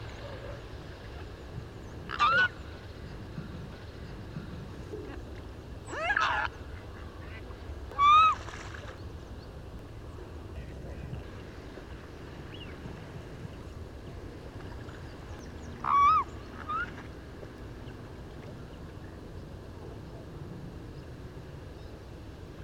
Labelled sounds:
Mute Swan (Cygnus olor)
- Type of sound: call
- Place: Montfoort, Montfoort, Utrecht, Netherlands
- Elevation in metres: 0
- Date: 2021-10-17 10:30
- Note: 1 juvenile and 4 adults present